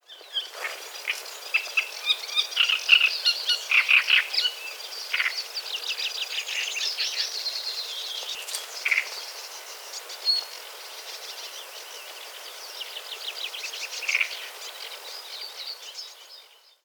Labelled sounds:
Great Reed Warbler (Acrocephalus arundinaceus)
- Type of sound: call, song
- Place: Kirkkojärvi, Hamina, Kymenlaakso, Finland
- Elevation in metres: 0
- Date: 2017-05-27 11:16